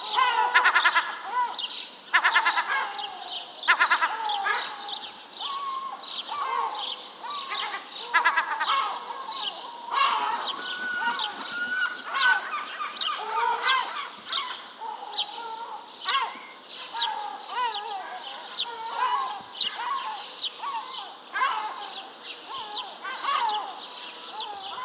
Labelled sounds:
Yellow-legged Gull (Larus michahellis)